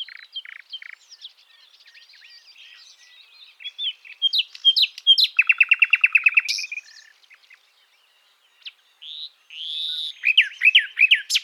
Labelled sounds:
Common Nightingale (Luscinia megarhynchos)
- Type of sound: song